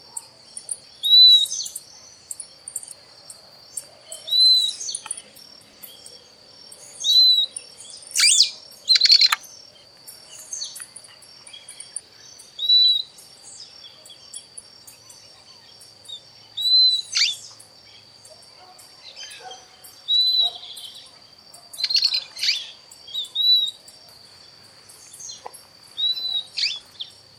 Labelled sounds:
Southern Beardless Tyrannulet (Camptostoma obsoletum)